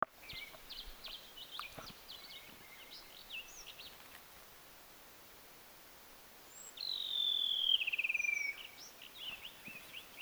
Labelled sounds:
African Rock Pipit (Anthus crenatus)
- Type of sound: song
- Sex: male
- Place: western side, Prynnsberg, Groblershoop, Northern Cape, South Africa
- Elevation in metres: 1000
- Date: 2019-02-19 07:30